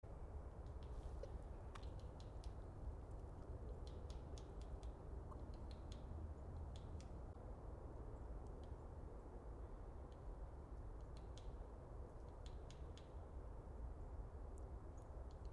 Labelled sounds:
Eurasian Nuthatch (Sitta europaea)
- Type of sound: hews hazelnut
- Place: Cheboksary, gorod Cheboksary, Республика Чувашская - Чувашия, Russian Federation
- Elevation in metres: 190
- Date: 2013-10-31 10:30